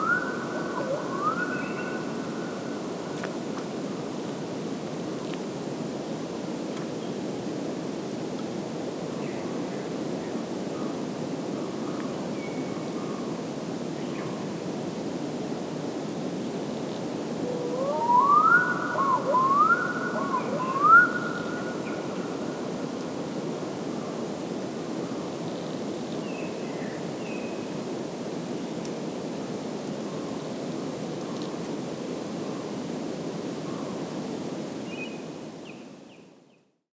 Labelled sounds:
Black-throated Loon (Gavia arctica)
- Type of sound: song